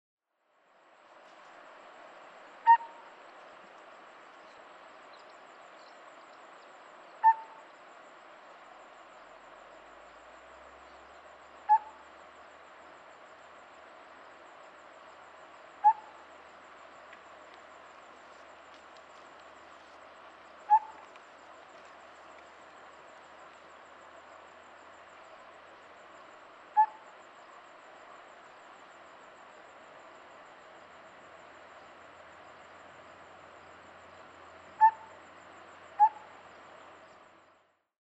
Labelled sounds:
Black-billed Barbet (Lybius guifsobalito)
- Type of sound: song
- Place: Jemma Valley, Ethiopia
- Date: 2015-12-01 17:00
- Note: Single note song of a single bird